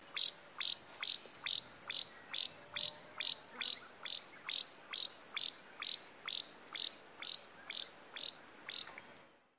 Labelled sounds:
Croaking Cisticola (Cisticola natalensis)
- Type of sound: song
- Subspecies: strangei
- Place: Lope NP, Ogooué-Ivindo, Gabon
- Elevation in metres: 170
- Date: 2024-02-09 08:00